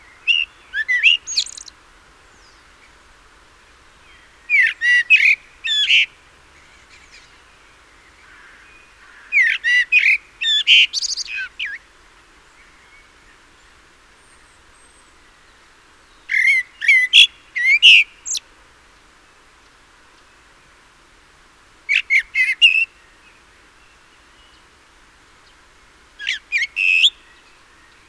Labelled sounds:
Common Blackbird (Turdus merula)
- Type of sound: song